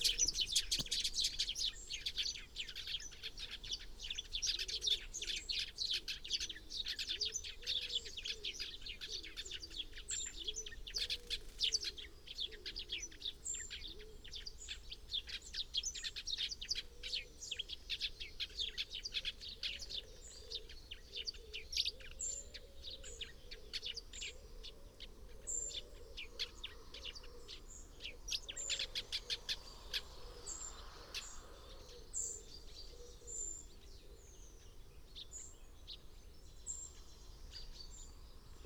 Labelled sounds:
Eurasian Tree Sparrow (Passer montanus)
- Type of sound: call, flight call
- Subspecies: montanus
- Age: adult
- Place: Ryedale District (near West Lutton), North Yorkshire, England, United Kingdom
- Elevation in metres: 100
- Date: 2022-06-21 06:14
- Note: Tree sparrow call ... not edited ... background noise